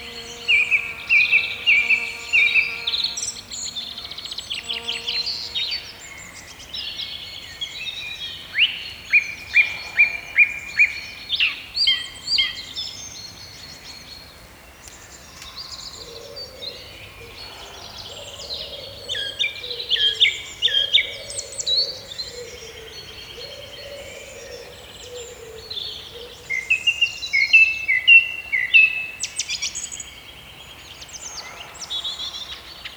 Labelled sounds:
Song Thrush (Turdus philomelos)
- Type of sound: song